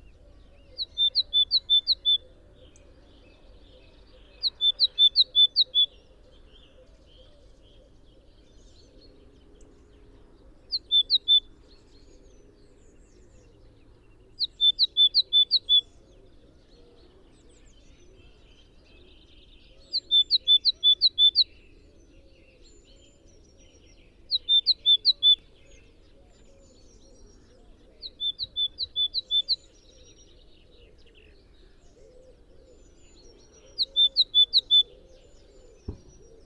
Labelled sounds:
Great Tit (Parus major)
- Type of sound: call